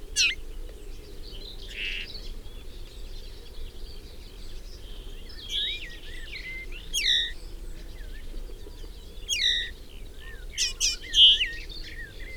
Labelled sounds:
Common Linnet (Linaria cannabina)